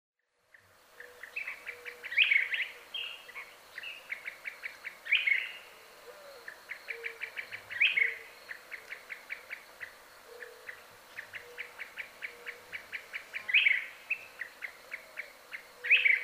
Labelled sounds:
Brown-crested Flycatcher (Myiarchus tyrannulus)
- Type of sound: call
- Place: Confluence of Granite Creek and Verde River near Paulden Arizona, United States
- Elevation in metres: 1000
- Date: 2004-07-11
- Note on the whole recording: Unseen bird at about 150 foot distance in riparian habitat